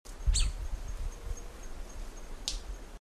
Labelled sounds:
White-bearded Manakin (Manacus manacus)
- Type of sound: call, call and wing snap
- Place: Mbaracayú, Canindeyu, Paraguay
- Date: 2008-10-23